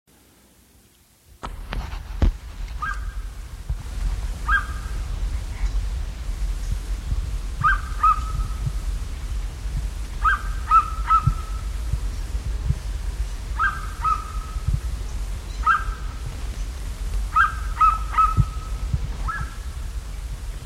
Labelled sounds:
Red-legged Seriema (Cariama cristata)
- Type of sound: call?
- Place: Hyacinth Valley camp, Piaui, Brazil
- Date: 2001-06-20 15:50
- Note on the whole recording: calls, developing into series